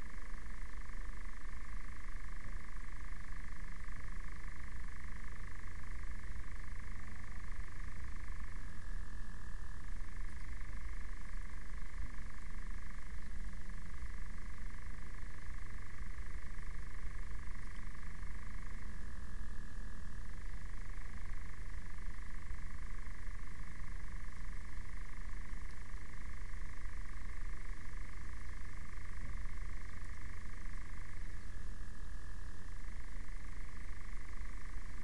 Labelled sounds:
European Nightjar (Caprimulgus europaeus)
- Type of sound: song